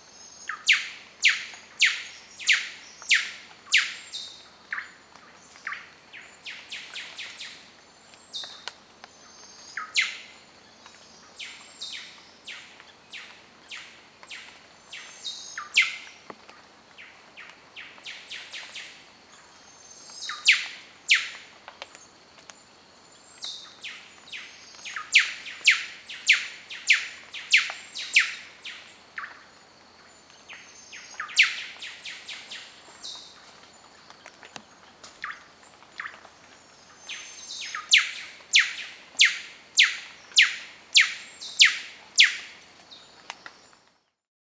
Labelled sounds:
Regent Whistler (Pachycephala schlegelii)
- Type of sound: song